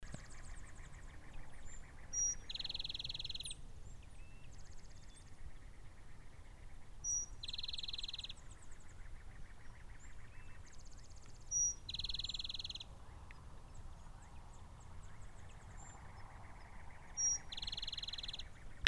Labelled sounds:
Rufous-winged Sparrow (Peucaea carpalis)
- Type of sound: song
- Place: S Helvetia Rd, Pima County, Arizona, United States
- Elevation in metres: 1100
- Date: 2017-02-21 08:30